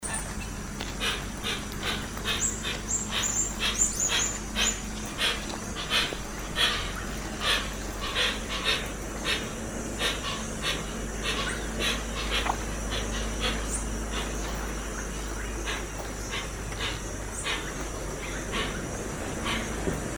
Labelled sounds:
Hoatzin (Opisthocomus hoazin)
- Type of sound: call
- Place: Finca San Jorge, Morelia/Caquetá, Colombia
- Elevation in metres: 240
- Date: 2020-07-04 04:30